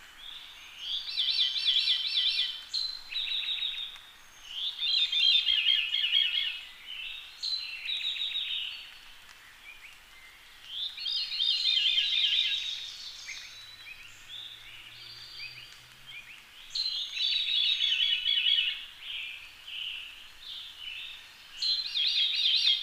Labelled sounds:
Veery (Catharus fuscescens)
- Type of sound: song